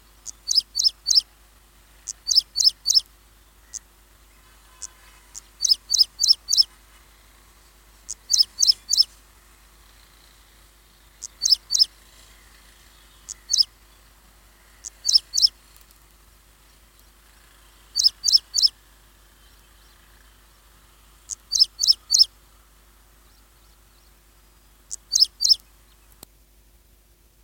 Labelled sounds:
Ashy Prinia (Prinia socialis)
- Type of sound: song